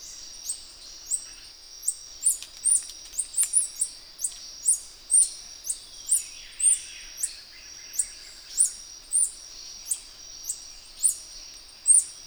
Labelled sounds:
Grey-chinned Hermit (Phaethornis griseogularis)
- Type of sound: lekking